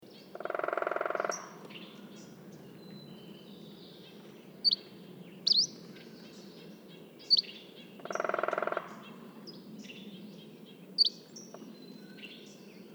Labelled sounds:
American Dusky Flycatcher (Empidonax oberholseri)
- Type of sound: song
- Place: Dinkey Creek, Fresno County, California, United States
- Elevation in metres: 1800
- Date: 2015-05-12 08:07